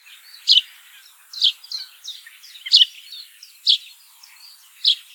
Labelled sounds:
Eurasian Tree Sparrow (Passer montanus)
- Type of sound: call
- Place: Vauvert, Gard, Occitanie, France
- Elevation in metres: 0
- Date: 2017-03-08 06:30